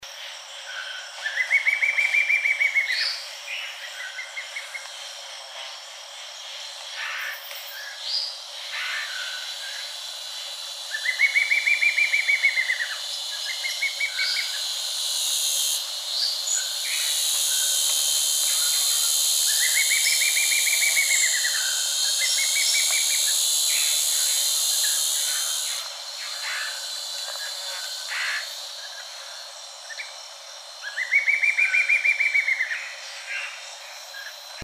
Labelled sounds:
Spot-breasted Antvireo (Dysithamnus stictothorax)
- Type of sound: song
- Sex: male
- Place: Folha Seca, Ubatuba, São Paulo, Brazil
- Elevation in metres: 120
- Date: 2012-01-06 07:00